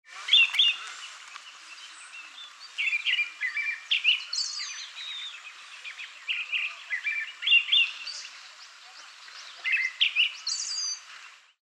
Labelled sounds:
Tickell's Thrush (Turdus unicolor)
- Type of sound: song
- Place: Sattal, Nainital, Uttarakhand, India
- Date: 2019-04-13 17:30